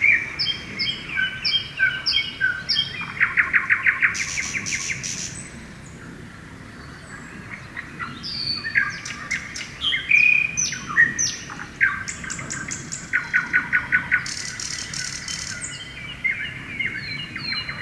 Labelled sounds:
Thrush Nightingale (Luscinia luscinia)
- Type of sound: song